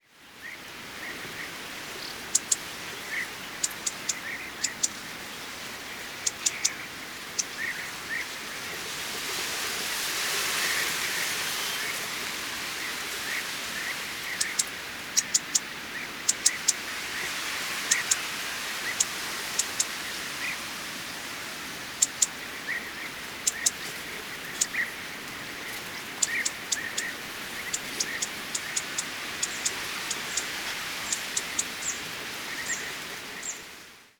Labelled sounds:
Zitting Cisticola (Cisticola juncidis)
- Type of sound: call
- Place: Marjal dels Moros (Sagunt), Valencia, Comunidad Valenciana, Spain
- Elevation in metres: 0
- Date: 2020-06-22 20:26